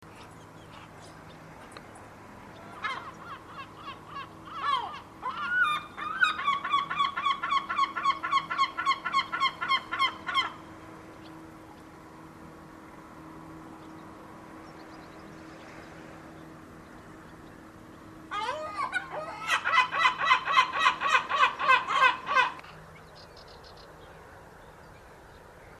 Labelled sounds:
Yellow-legged Gull (Larus michahellis)
- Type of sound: song
- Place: Ponta da Piedade (near Lagos), Lagos, Faro, Portugal
- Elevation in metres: 20
- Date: 2017-08-24 07:12